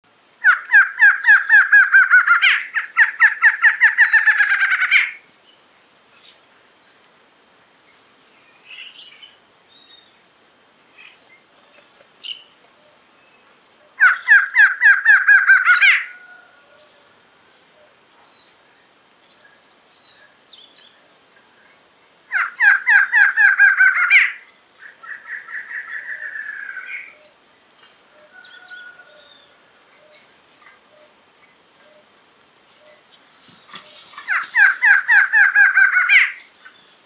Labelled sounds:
Barred Antshrike (Thamnophilus doliatus)
- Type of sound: song
- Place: Santa Rita do Novo Destino, Goiás, Chácara Jayrson, Brazil
- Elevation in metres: 500
- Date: 2018-09-23 10:15